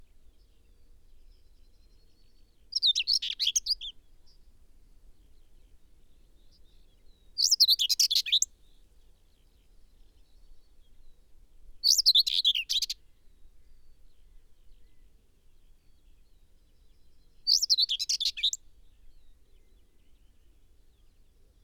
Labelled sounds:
Common Whitethroat (Curruca communis)
- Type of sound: song
- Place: Ryedale District (near Helperthorpe), North Yorkshire, England, United Kingdom
- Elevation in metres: 90
- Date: 2015-05-24 05:52